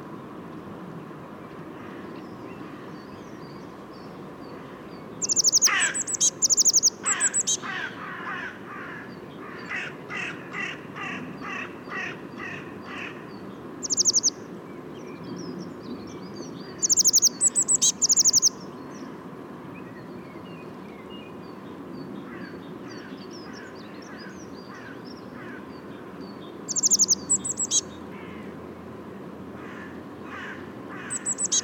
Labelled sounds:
Eurasian Blue Tit (Cyanistes caeruleus)
- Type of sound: song